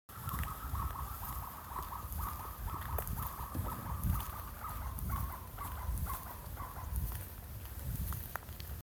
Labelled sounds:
Jungle Owlet (Glaucidium radiatum)
- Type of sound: call
- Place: Lucknow, Lucknow, Uttar Pradesh, India
- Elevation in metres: 120
- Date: 2018-02-19 21:29